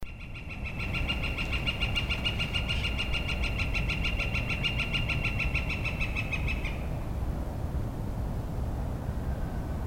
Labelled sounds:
Northern Flicker (Colaptes auratus)
- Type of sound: song
- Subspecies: cafer
- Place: Missoula, Missoula County, Montana, United States
- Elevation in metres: 950
- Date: 2016-03-04 12:20